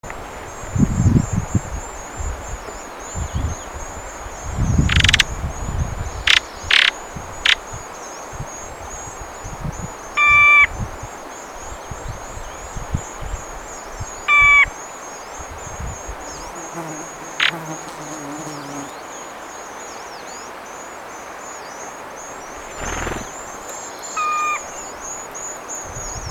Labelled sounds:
Siberian Nuthatch (Sitta arctica)
- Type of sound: begging call, call
- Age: adult, nestling
- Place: Momskiy Natsional'nyy Ulus, Sakha Republic, Russian Federation
- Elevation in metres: 480
- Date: 2021-06-14 07:00